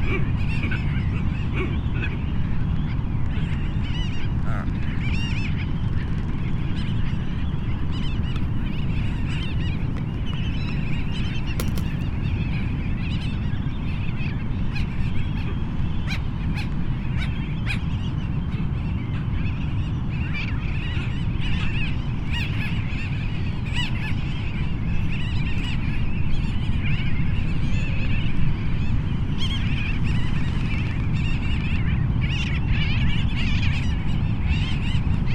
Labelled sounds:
Red-tailed Tropicbird (Phaethon rubricauda)
- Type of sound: call